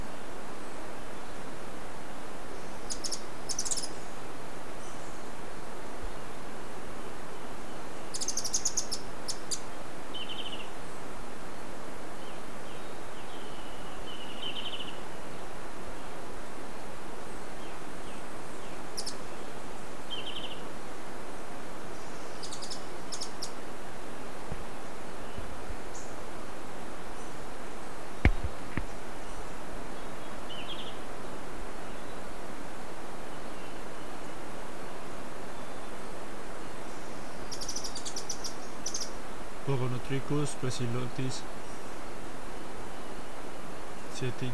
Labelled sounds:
Variegated Bristle Tyrant (Pogonotriccus poecilotis)
- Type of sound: call
- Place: Cañón del río Barbas, Filandia, Quindío, Colombia
- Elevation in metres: 1800
- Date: 2007-11-18 07:20
- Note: From XC238518 Two birds singing in branches 10m above the ground. Low Montane humid forest. Weather: Cloudy. OHM008A_2743 Pogonotriccus poecilotis 2308 Equipment: Marantz PMD 222 with Sennheiser ME 66, TDK 60 SA-II